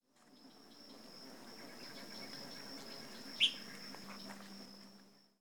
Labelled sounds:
Comoros Thrush (Turdus bewsheri)
- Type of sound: call
- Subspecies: moheliensis
- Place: Fomboni, Mwali, Comoros
- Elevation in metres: 460
- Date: 2012-11-11 09:30